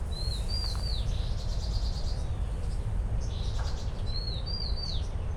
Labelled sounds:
Vinous-throated Parrotbill (Sinosuthora webbiana)
- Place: Taiwan (near Taipei), New Taipei City, Taiwan
- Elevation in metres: 0
- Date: 2021-11-05 08:28